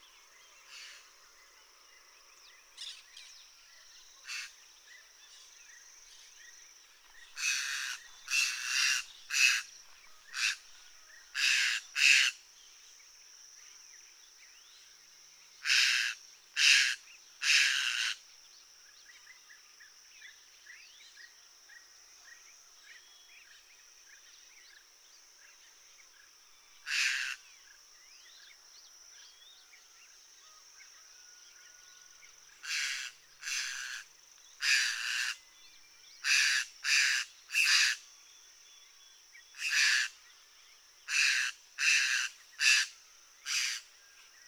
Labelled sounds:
White-throated Magpie-Jay (Calocitta formosa)
- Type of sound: call